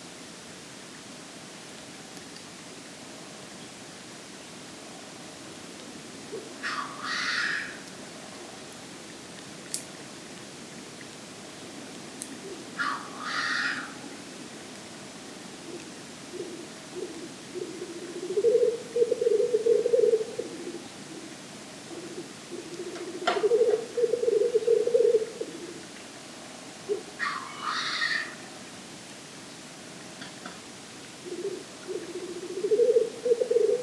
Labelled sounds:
Black Grouse (Lyrurus tetrix)
- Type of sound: song